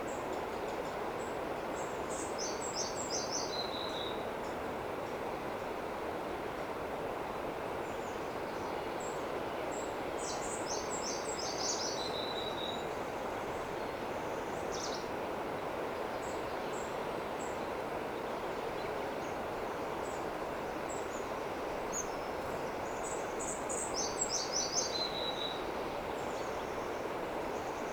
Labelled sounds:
Red-breasted Flycatcher (Ficedula parva)
- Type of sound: song